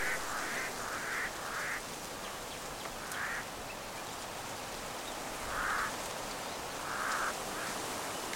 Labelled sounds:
Yucatan Wren (Campylorhynchus yucatanicus)
- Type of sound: call
- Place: Río Lagartos Rancho San Salvador, Yucatán, Mexico
- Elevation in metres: 10
- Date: 2017-01-13 07:00